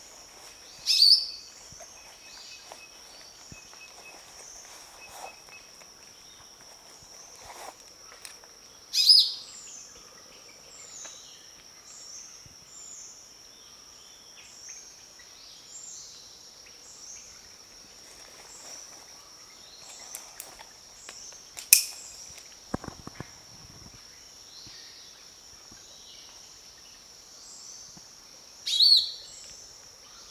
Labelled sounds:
Principe Seedeater (Crithagra rufobrunnea)
- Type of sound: call
- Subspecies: thomensis
- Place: Bom Successo, Sao Tome
- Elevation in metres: 1200
- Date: 2016-07-31 15:30